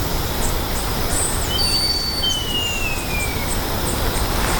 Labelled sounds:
Sharpbill (Oxyruncus cristatus)
- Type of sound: song
- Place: RPPN Serra Bonita, Camacan, Bahia., Brazil
- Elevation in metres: 850
- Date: 2014-10-30 14:34